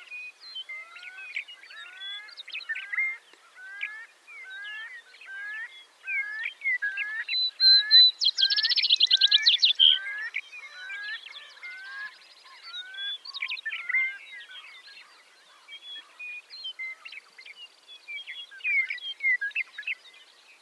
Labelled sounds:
Vesper Sparrow (Pooecetes gramineus)
- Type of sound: song